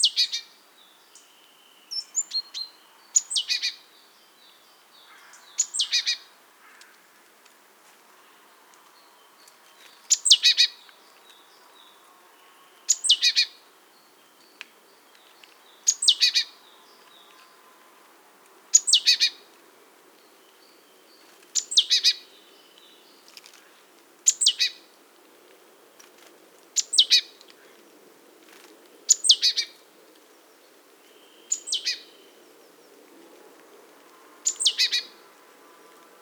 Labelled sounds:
Great Tit (Parus major)
- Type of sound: alarm call